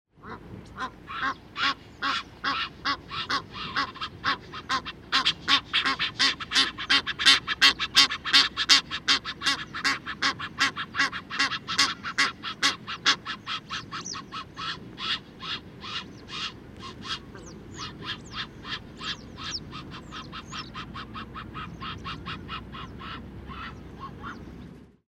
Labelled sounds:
Egyptian Goose (Alopochen aegyptiaca)
- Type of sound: call
- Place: Lake Ziway, Ethiopia
- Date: 2015-12-18 11:00